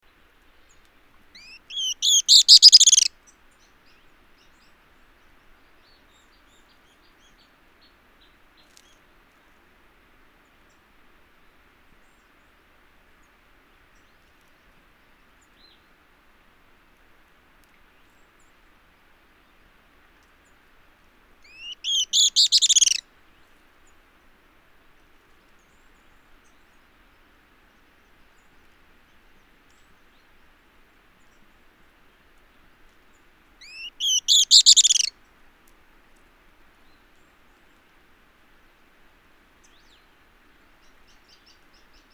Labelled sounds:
Rusty-fronted Canastero (Asthenes ottonis)
- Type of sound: song
- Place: Bosque Ampay, Apurimac, Peru
- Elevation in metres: 3000
- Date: 2011-03-26 12:10